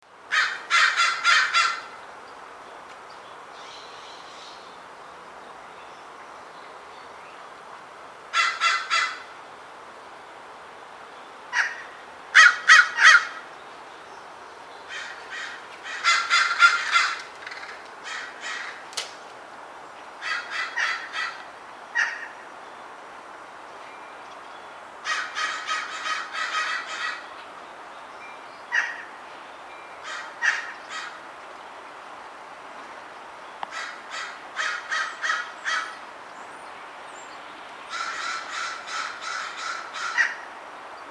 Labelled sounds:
American Crow (Corvus brachyrhynchos)
- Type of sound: call
- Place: 2310 North Wygant Street, North Portland, Multnomah County, Oregon, United States
- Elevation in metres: 60
- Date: 2018-12-28 09:23